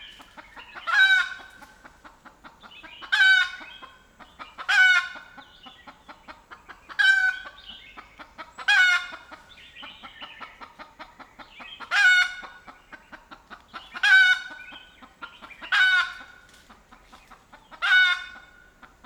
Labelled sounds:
Red Junglefowl (Gallus gallus)
- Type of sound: call